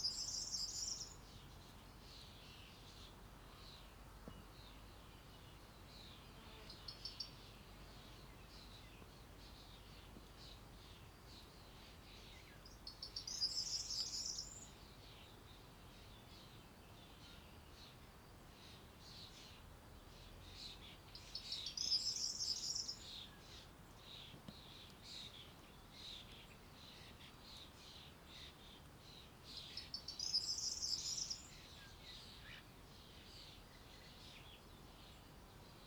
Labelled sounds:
Corn Bunting (Emberiza calandra)
- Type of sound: song